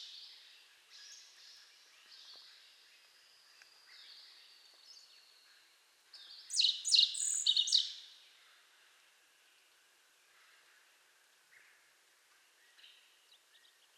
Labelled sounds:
Rusty Sparrow (Aimophila rufescens)
- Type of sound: song